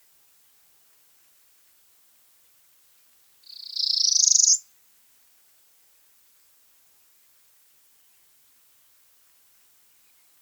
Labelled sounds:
Northern Parula (Setophaga americana)